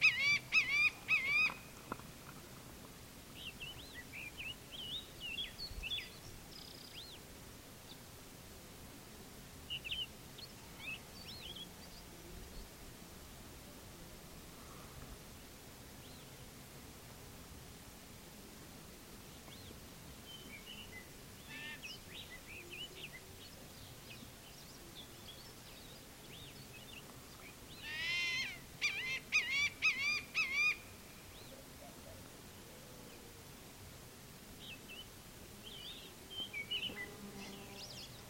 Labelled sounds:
White-tailed Hawk (Geranoaetus albicaudatus)
- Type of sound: song
- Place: La Playa de Belen, ANUC Los Estoraques, Sector Piritama, Norte de Santander, Colombia
- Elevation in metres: 1450
- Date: 2005-06-24 8:26
- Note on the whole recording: Individuo fase clara adulto, solitario. Moviendose a otra percha a aunos 50 m